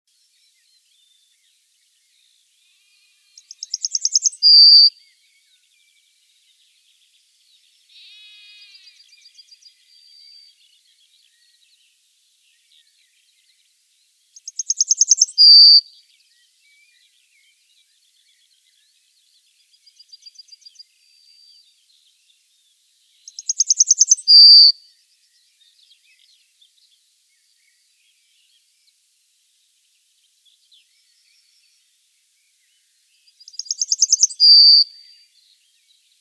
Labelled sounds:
Yellowhammer (Emberiza citrinella)
- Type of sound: song
- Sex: male
- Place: Fallow land along "Niederneuendorfer Kanal", Germany
- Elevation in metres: 30
- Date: 2020-05-04 16:44